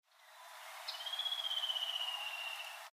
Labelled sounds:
Trilling Gnatwren (Ramphocaenus melanurus)
- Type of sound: song
- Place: Bosque de Cinquera, El Salvador
- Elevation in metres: 400
- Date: 2017-06-12 10:00